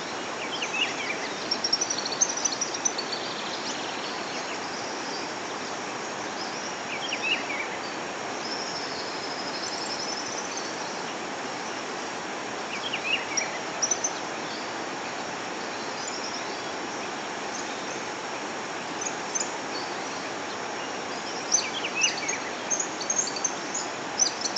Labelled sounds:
Cattle Tyrant (Machetornis rixosa)
- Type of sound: song